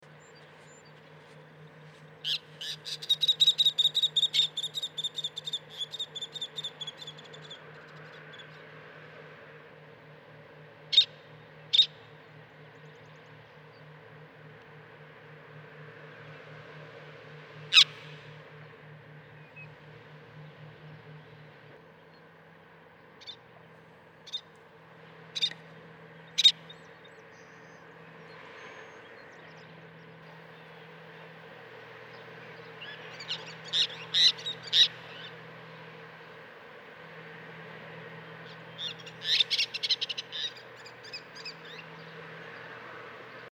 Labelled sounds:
Least Tern (Sternula antillarum)
- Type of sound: call
- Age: adult
- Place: Hampton Beach State Park (near Hampton), Rockingham County, New Hampshire, United States
- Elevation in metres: 10
- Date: 2020-06-17 08:30